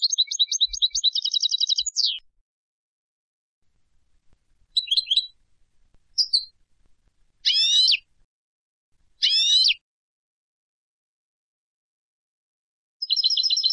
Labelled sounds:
European Goldfinch (Carduelis carduelis)
- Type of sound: song